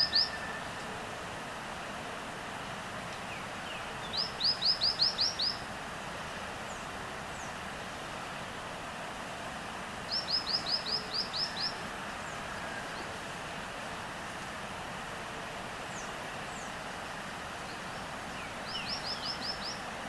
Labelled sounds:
Masked Gnatcatcher (Polioptila dumicola)
- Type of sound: song